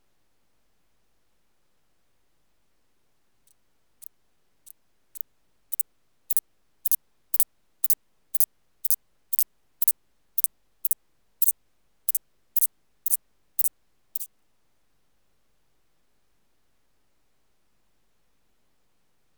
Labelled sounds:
Thyreonotus corsicus
- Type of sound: calling song
- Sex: male
- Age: adult
- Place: Provence, Maussane-les-Alpilles, France
- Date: 2019-06-22 05:40
- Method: studio recording